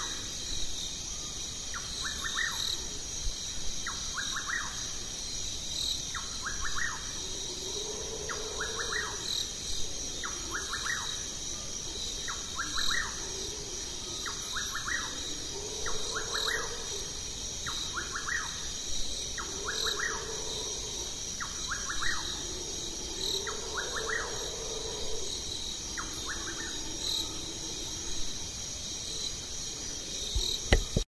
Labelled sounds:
Rufous Nightjar (Antrostomus rufus)
- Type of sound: song